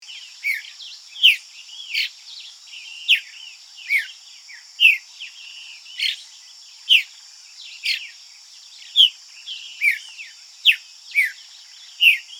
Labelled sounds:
Streaked Saltator (Saltator striatipectus)
- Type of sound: song
- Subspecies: flavidicollis
- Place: Ayampe, Manabi, Ecuador
- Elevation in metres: 50
- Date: 2008-01-16 16:00